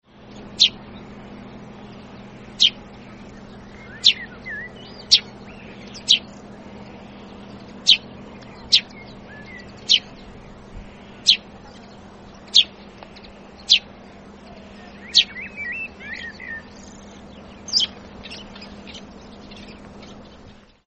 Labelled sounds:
Eurasian Tree Sparrow (Passer montanus)
- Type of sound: call, flight call
- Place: Bempton Cliffs, East Riding of Yorkshire, England, United Kingdom
- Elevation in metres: 90
- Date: 2021-05-30 16:50